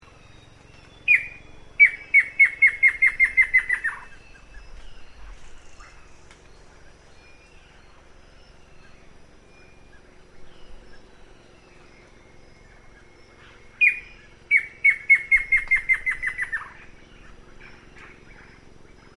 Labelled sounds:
White-lined Antbird (Myrmoborus lophotes)
- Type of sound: song
- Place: Manu Learning Center, Madre de Dios, Peru
- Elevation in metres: 500
- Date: 2011-05-29 05:50
- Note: same recording session as XC122274 and XC122275. bird moving through low understory in heavy successional growth. boat motor heard faintly